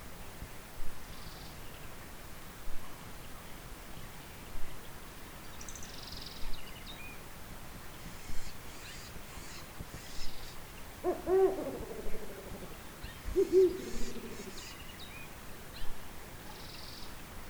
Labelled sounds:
Lesser Horned Owl (Bubo magellanicus)
- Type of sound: song